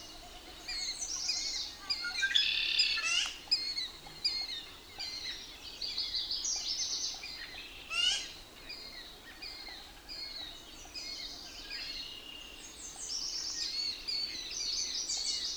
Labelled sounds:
Killdeer (Charadrius vociferus)
- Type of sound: call